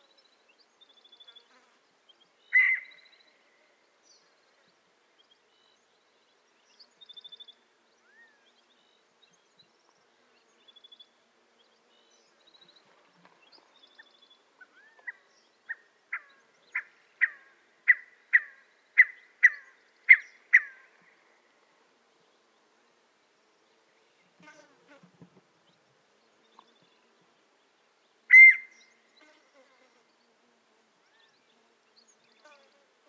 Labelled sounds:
Scaled Quail (Callipepla squamata)